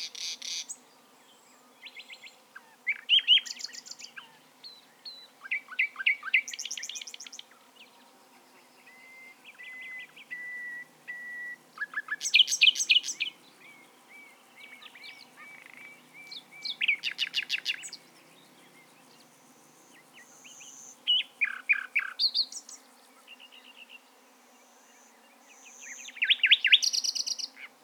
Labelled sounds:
Common Nightingale (Luscinia megarhynchos)
- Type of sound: song